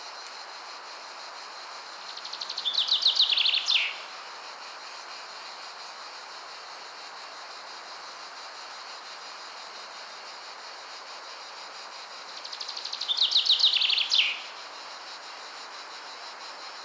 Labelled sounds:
Common Chaffinch (Fringilla coelebs)
- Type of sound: song